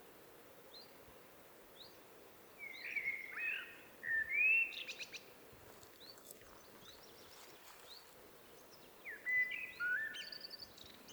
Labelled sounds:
Common Blackbird (Turdus merula)
- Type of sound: song